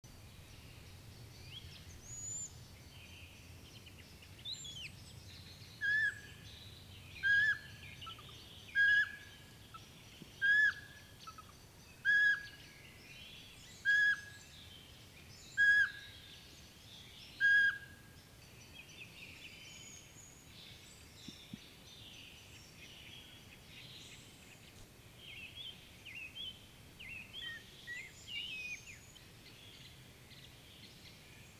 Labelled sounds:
Eurasian Pygmy Owl (Glaucidium passerinum)
- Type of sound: begging call, call
- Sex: female
- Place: Gmina Białowieża (near Pogorzelce), hajnowski, podlaskie, Poland
- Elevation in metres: 160
- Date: 2017-04-01 18:00